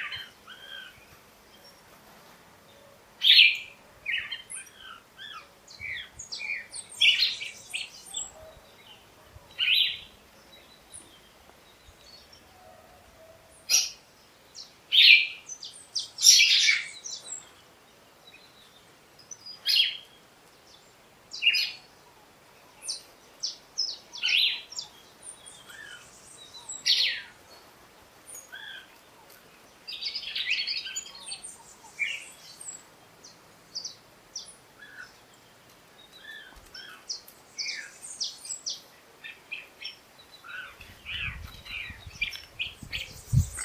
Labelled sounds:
Red-cowled Cardinal (Paroaria dominicana)
- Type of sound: song